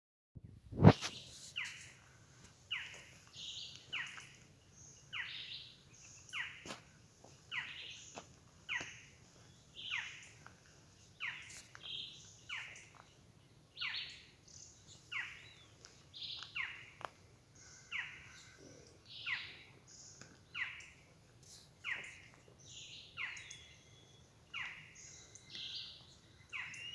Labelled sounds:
Barred Forest Falcon (Micrastur ruficollis)
- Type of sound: song
- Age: adult
- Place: Misiones; Parque Nacional Iguazu, Brazil
- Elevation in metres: 190
- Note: Orilla de un bañado en Selva interior. Posado entre el follaje de Ocotea sp